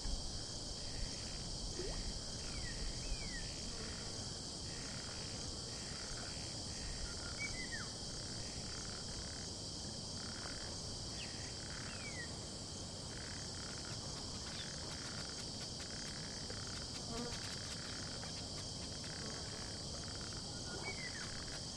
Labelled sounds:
Collared Palm Thrush (Cichladusa arquata)